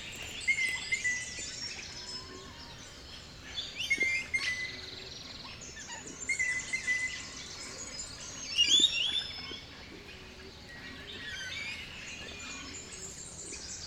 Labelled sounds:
Crimson Rosella (Platycercus elegans)
- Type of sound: call